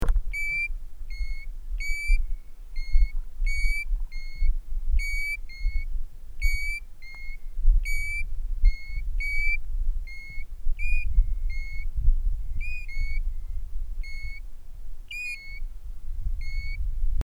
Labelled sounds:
European Golden Plover (Pluvialis apricaria)
- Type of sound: call
- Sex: female, male
- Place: Ollaberry, Shetland Islands, Scotland, United Kingdom
- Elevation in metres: 240
- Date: 2020-06-15 09:00
- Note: Calls from pair on breeding territory